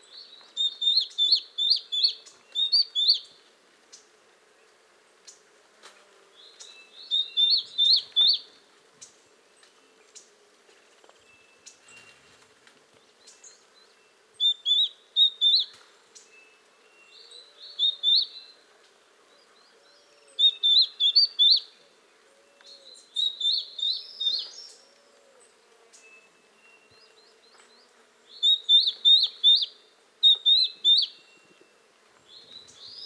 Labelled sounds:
Masked Gnatcatcher (Polioptila dumicola)